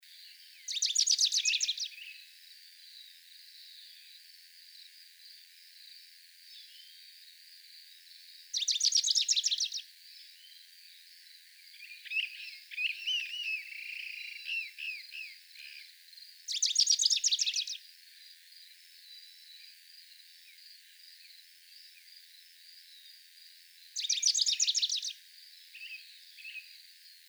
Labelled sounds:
Rufous-crowned Sparrow (Aimophila ruficeps)
- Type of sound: song
- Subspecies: scottii
- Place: Portal, Arizona, United States
- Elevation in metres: 1400
- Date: 2012-06-23 05:54